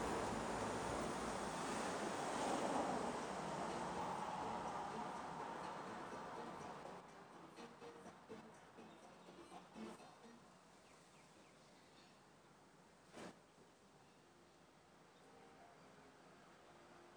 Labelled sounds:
Common Myna (Acridotheres tristis)
- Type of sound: song